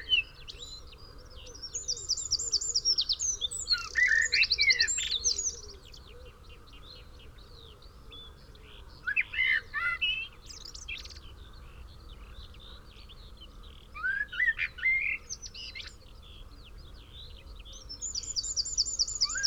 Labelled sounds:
Common Blackbird (Turdus merula)
- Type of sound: song